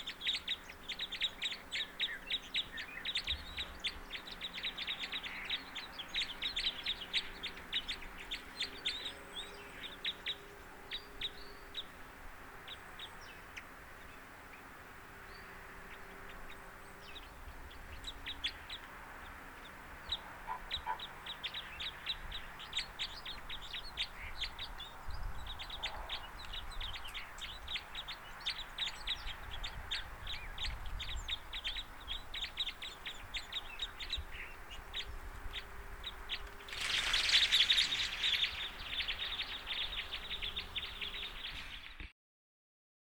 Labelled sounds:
Red Crossbill (Loxia curvirostra)